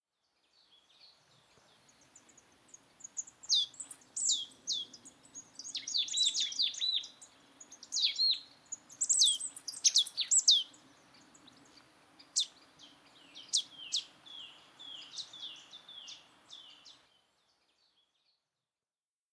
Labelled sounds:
Marsh Tit (Poecile palustris)
- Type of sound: alarm call, call
- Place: Hattem, Hattem, Gelderland, Netherlands
- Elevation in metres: 50
- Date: 2017-03-23 10:50
- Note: four birds fighting on the border of their territories